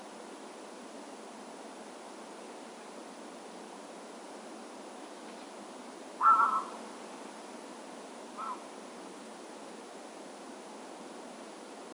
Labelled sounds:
Eurasian Jay (Garrulus glandarius)
- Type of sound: alarm call